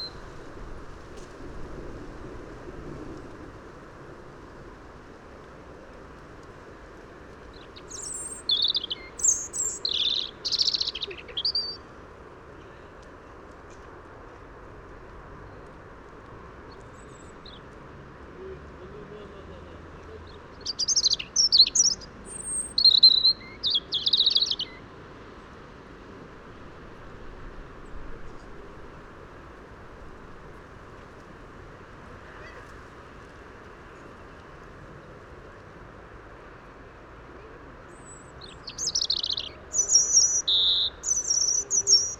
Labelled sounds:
European Robin (Erithacus rubecula)
- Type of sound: song